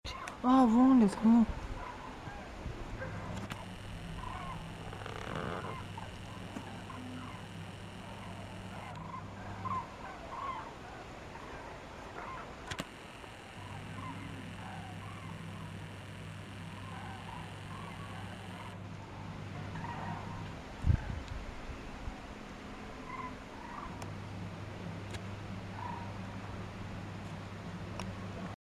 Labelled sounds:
Common Crane (Grus grus)
- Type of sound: flight call
- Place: Toky, Pidvolochys'kyi district, Ternopil's'ka oblast, Ukraine
- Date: 2013-09-05
- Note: key cranes